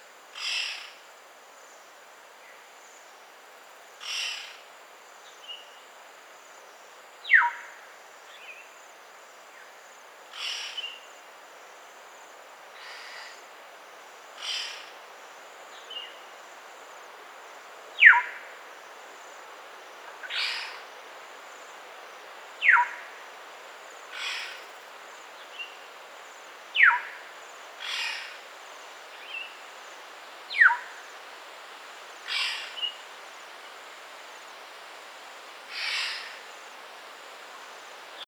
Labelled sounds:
Black-hooded Oriole (Oriolus xanthornus)